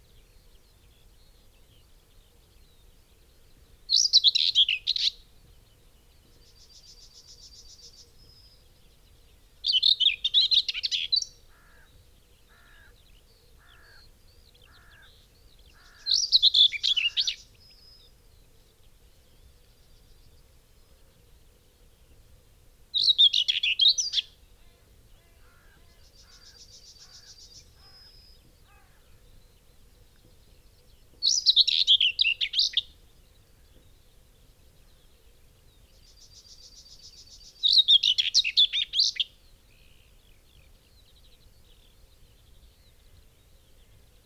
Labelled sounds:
Common Whitethroat (Curruca communis)